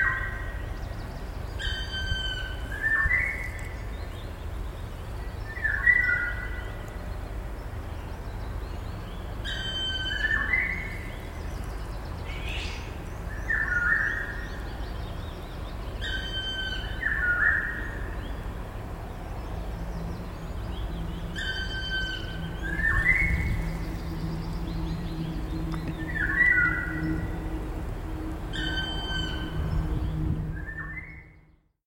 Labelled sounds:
Eurasian Golden Oriole (Oriolus oriolus)
- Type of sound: song